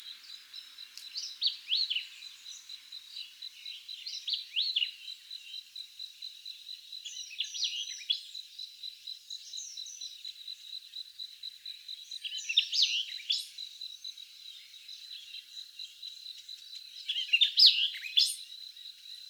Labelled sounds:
Slaty Vireo (Vireo brevipennis)
- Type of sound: song
- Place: Monte Alban, Oaxaca, Mexico
- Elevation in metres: 1900
- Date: 2022-07-07 08:49